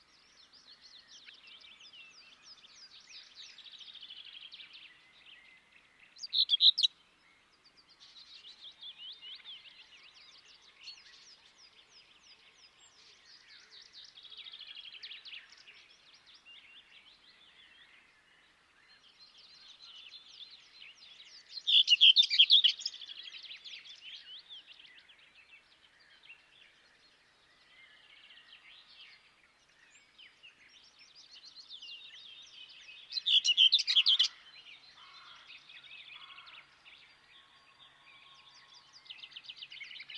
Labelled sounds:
Common Whitethroat (Curruca communis)